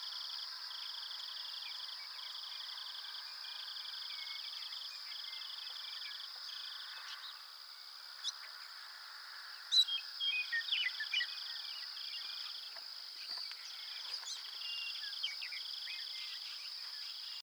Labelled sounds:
Western Meadowlark (Sturnella neglecta)